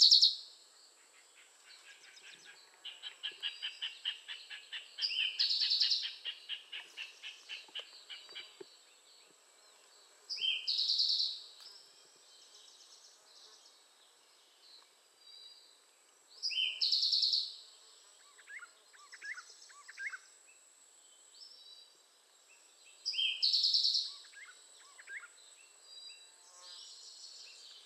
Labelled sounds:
Spotted Towhee (Pipilo maculatus)
- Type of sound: song